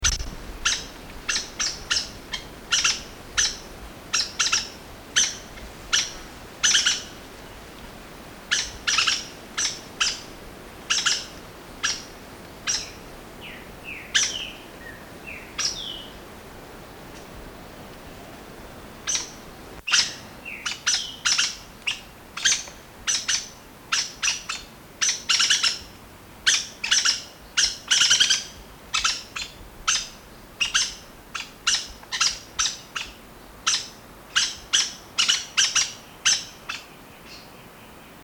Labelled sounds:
Saffron Toucanet (Pteroglossus bailloni)
- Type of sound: call
- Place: Rio de Janeiro; Itatiaia National Park, Brazil
- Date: 1997-12-28
- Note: Previously published on AVoCet as AV8535. Certainty: 100%. ID determined by: seen. GPS: GeoHack